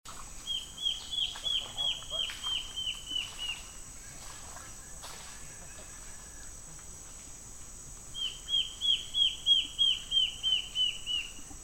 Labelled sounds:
Black-faced Antbird (Myrmoborus myotherinus)
- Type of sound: song
- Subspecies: myotherinus
- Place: Pantiacolla Lodge, Manu, Madre de Dios, Peru
- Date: 2011-11-13 09:38
- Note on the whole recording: Recorded along marshy part of the Monk Saki trail. There seem to be two very nearby individuals singing in this recording, both sounding a little bit different (see sonogram of entire recording). Male and female were seen, but not sure if it's them both singing here